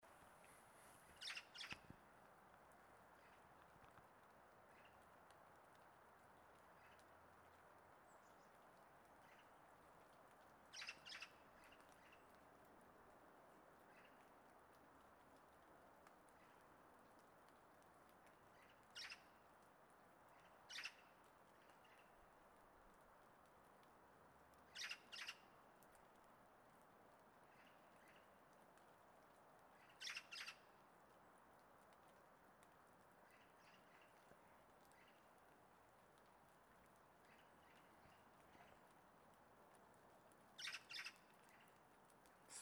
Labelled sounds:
Eurasian Magpie (Pica pica)
- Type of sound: call
- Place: Poznań, Poznań, wielkopolskie, Poland
- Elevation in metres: 70
- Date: 2020-01-11 13:00
- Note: Recorded two responding birds